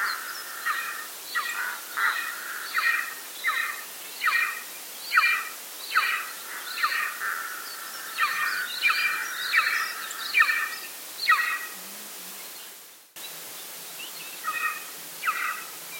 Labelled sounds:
Golden Eagle (Aquila chrysaetos)